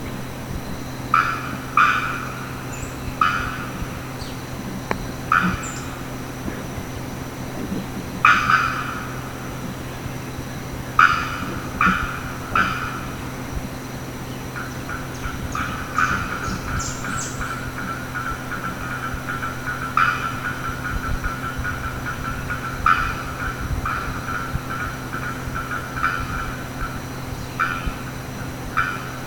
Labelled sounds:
Bearded Bellbird (Procnias averano)
- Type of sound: lekking?
- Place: Asa Wright Nature Center, Trinidad & Tobago
- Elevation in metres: 500
- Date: 1989-07-17